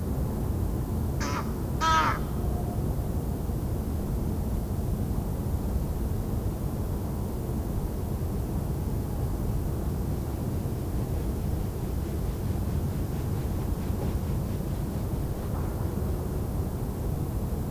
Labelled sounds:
Egyptian Goose (Alopochen aegyptiaca)
- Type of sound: call, flight call, nocturnal flight call
- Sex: female
- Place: Amersfoort, Amersfoort, Utrecht, Netherlands
- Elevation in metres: 30
- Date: 2021-07-17 04:30
- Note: on nocmig recording during morning twilight